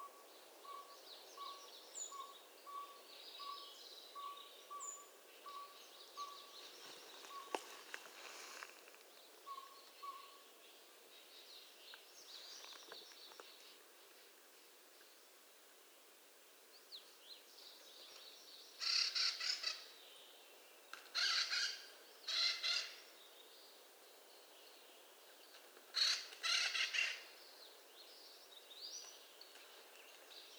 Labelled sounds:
Mountain Pygmy Owl (Glaucidium gnoma)
- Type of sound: call